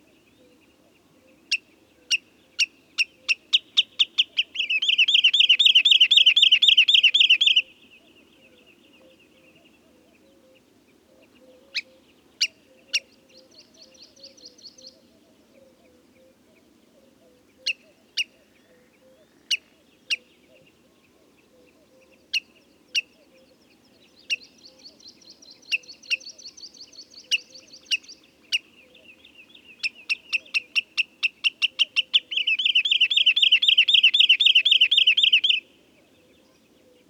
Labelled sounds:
Wood Sandpiper (Tringa glareola)
- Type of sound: alarm call, song
- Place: Ķemeru tīrelis, Latvia
- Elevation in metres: 10
- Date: 2007-06-08 05:06
- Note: Calling, singing perched